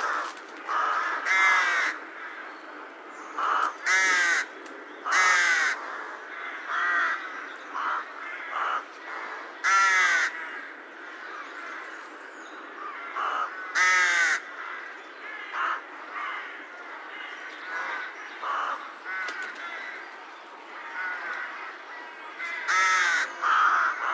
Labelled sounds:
Rook (Corvus frugilegus)
- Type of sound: call